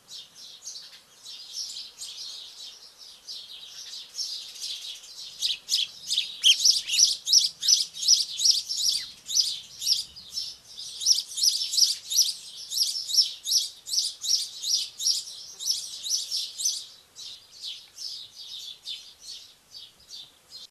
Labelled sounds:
House Sparrow (Passer domesticus)